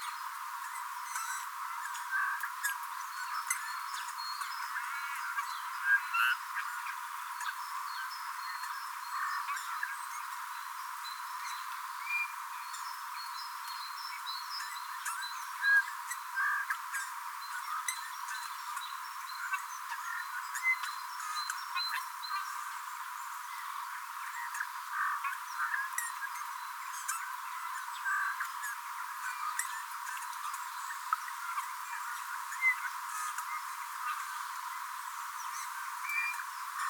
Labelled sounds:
Eurasian Bullfinch (Pyrrhula pyrrhula)
- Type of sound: song